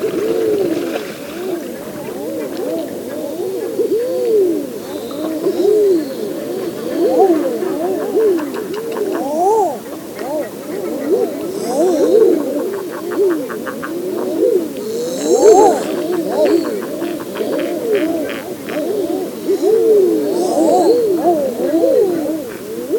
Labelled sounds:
Common Eider (Somateria mollissima)
- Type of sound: call